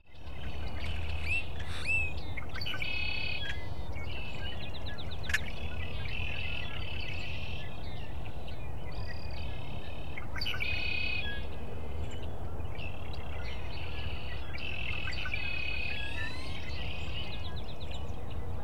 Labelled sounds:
Red-winged Blackbird (Agelaius phoeniceus)
- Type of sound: song
- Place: Lower Latham, Weld County, Colorado, United States
- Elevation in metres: 1400
- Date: 2016-04-14 07:25